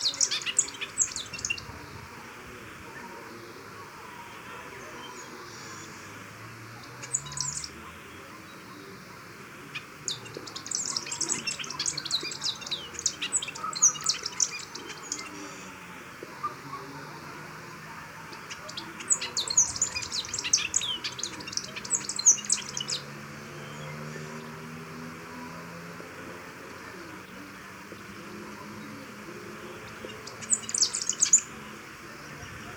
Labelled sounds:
Golden-rumped Euphonia (Chlorophonia cyanocephala)
- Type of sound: song